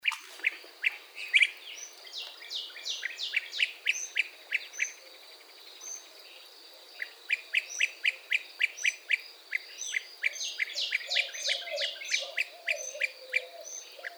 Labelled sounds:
Brown-crested Flycatcher (Myiarchus tyrannulus)
- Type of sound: call, song
- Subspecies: magister
- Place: Portal, Arizona, United States
- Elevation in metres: 1400
- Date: 2012-06-22 05:16